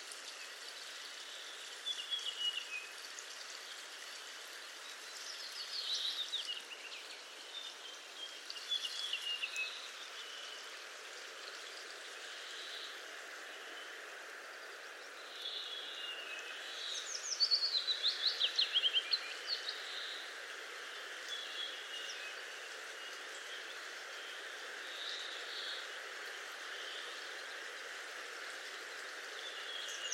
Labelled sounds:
Willow Warbler (Phylloscopus trochilus)
- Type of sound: song